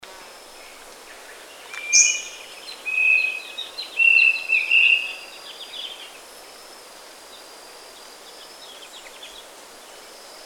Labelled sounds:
Brush Cuckoo (Cacomantis variolosus)
- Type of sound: song
- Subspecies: addendus
- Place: Chupukama Ridge Guadalcanal 1320m, Solomon Islands
- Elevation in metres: 1320
- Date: 2015-09-15 11:48